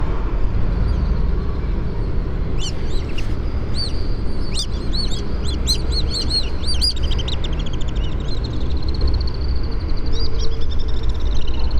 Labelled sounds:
Alpine Swift (Tachymarptis melba)
- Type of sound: alarm call, flight call
- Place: Tuttlingen, Freiburg, Baden-Württemberg, Germany
- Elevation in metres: 650
- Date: 2020-07-25 13:20
- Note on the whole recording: MixPre-3 Mark II with Telinga MK3. At least 130 birds from the large colony in Stadtkirche Tuttlingen are circling around the church tower, giving alarm calls and flight calls. Birds are probably a mix of mostly adults breeding in the church and some fledged first-years